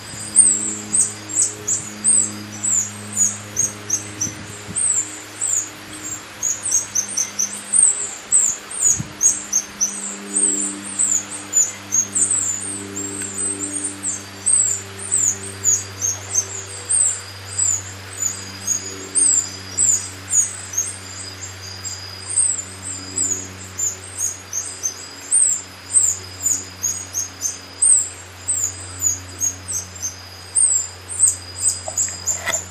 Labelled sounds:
Reddish Hermit (Phaethornis ruber)
- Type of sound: call
- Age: adult
- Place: Goiânia, Goiás, Fazenda Lageado, Brazil
- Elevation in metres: 900
- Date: 2022-03-24 7:57